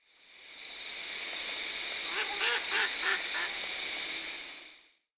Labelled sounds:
Pacific Black Duck (Anas superciliosa)
- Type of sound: call
- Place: Wrights Creek, New South Wales, Australia
- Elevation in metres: 10
- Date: 2015-03-19 19:00